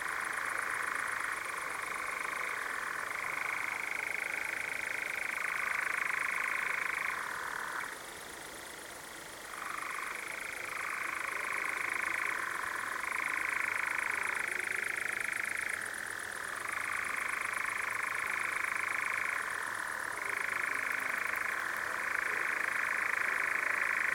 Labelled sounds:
European Nightjar (Caprimulgus europaeus)
- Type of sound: song